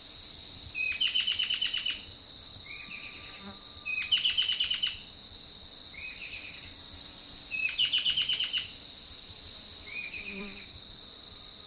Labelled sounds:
Imeri Warbling Antbird (Hypocnemis flavescens)